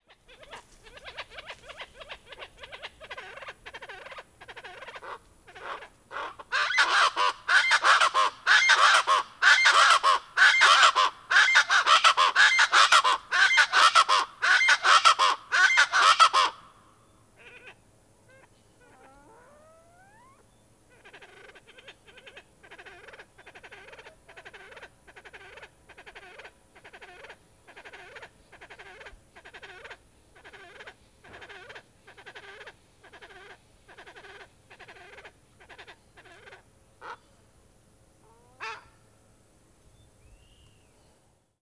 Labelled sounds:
Speckled Chachalaca (Ortalis guttata)
- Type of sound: call, song
- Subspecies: remota
- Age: adult
- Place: Córrego da Onça, São José do Rio Preto, São Paulo, Brazil
- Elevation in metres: 500
- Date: 2019-10-18 14:54